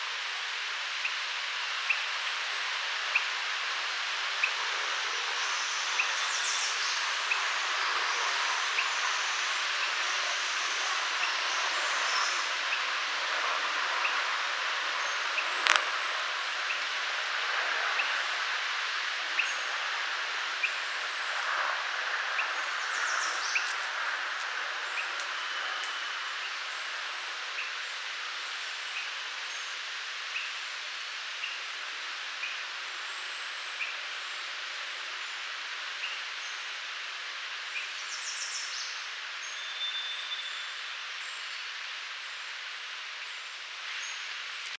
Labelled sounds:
Swainson's Thrush (Catharus ustulatus)
- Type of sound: call